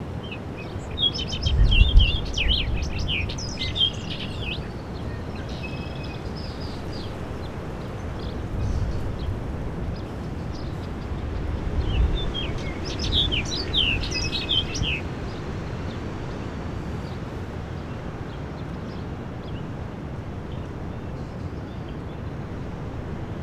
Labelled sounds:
Orchard Oriole (Icterus spurius)
- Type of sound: song
- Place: Maumee Bay SP, Ohio, United States
- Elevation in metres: 180
- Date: 2022-05-07 07:30